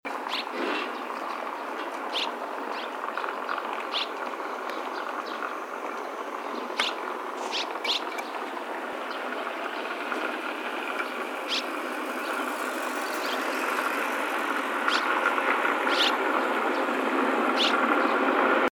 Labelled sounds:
Red-rumped Swallow (Cecropis daurica)
- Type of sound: call
- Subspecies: daurica
- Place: Changqing Town, Shaanxi, China
- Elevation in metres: 1090
- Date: 2012-06-24 11:00
- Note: Several adults and young birds sitting on a wire along the main street, nesting under the eaves of nearby houses